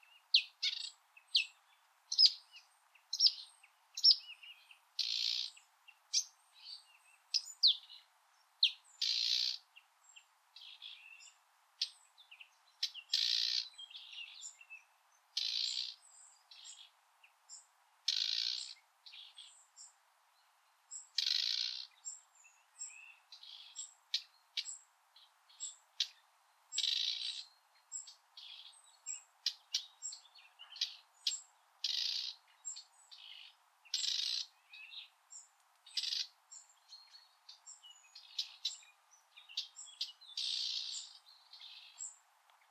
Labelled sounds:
Marsh Warbler (Acrocephalus palustris)
- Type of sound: alarm call, call
- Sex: female, male
- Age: adult
- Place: Oder-Spree (near Storkow (Mark)), Brandenburg, Germany
- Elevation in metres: 40
- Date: 2022-07-25 07:02
- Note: Breeding pair with a young cuckoo